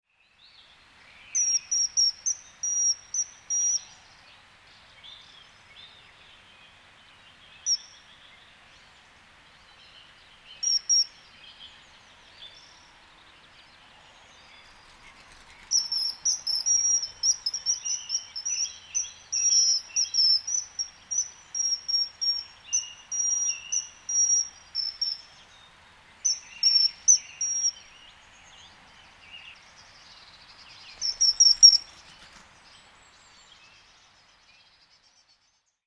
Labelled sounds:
Common Kingfisher (Alcedo atthis)
- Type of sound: call, song
- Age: adult
- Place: Västra Götalands län, Sweden
- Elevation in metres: 90
- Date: 2019-04-22 05:54